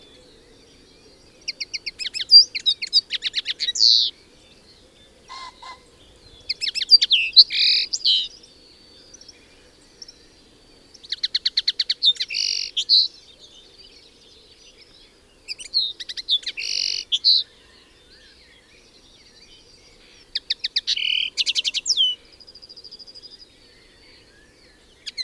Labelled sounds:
Common Linnet (Linaria cannabina)
- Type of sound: song
- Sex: male
- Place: Ryedale District (near Helperthorpe), North Yorkshire, England, United Kingdom
- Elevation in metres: 80
- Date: 2012-06-01 06:06